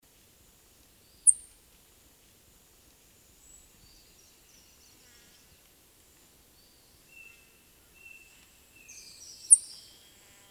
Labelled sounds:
Yellow-tufted Dacnis (Dacnis egregia)
- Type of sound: call
- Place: Rio Silanche, Pedro Vicente Maldonado, Pichincha, Ecuador
- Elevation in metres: 250
- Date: 2010-07-21 11:30
- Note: sometimes regarded as a separate species, Yellow-tufted Dacnis